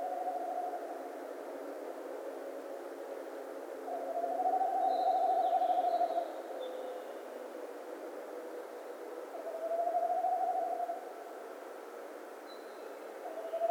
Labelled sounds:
Tawny Owl (Strix aluco)
- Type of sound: song